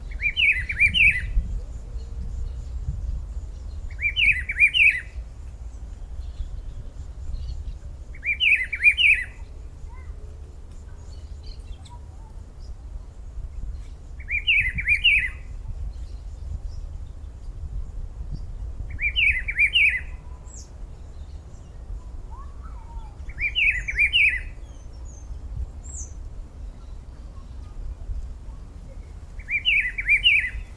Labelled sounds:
Rufous-browed Peppershrike (Cyclarhis gujanensis)
- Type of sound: song
- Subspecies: ochrocephala
- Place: Belo Horizonte, Minas Gerais, Brazil
- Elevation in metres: 750
- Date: 2016-03-26 12:27